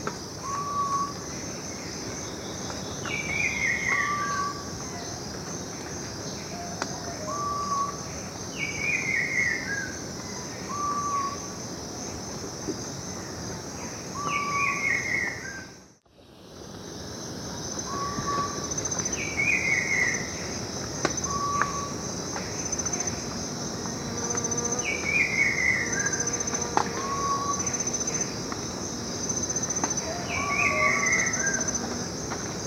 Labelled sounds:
Sapphire Quail-Dove (Geotrygon saphirina)
- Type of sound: song
- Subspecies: saphirina
- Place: Morona-Santiago: e-slope Cord. de Cutucú: Uuntsuants, Ecuador
- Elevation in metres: 650
- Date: 2002-01-21 6:40